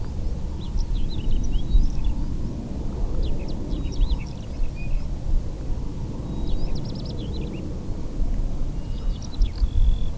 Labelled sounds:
Dunn's Lark (Eremalauda dunni)
- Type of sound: flight song
- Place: Oued Jenna, Western Sahara, Morocco
- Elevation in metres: 280
- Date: 2016-03-05 10:30